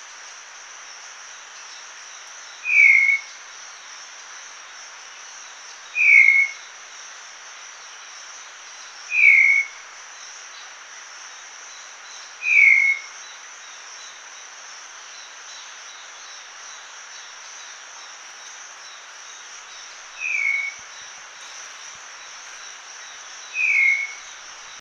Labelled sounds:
Thyolo Alethe (Chamaetylas choloensis)
- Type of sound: song